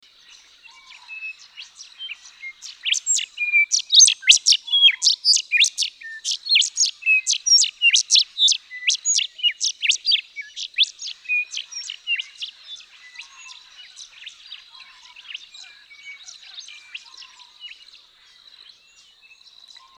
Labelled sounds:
Rufous Songlark (Cincloramphus mathewsi)
- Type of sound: song
- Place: Genowlan Rd, Glen Alice, New South Wales, Australia
- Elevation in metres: 320
- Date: 2016-01-10 10:00
- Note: natural vocalization; song in flight from a bird at the margin of short, open eucalypt woodland and pastures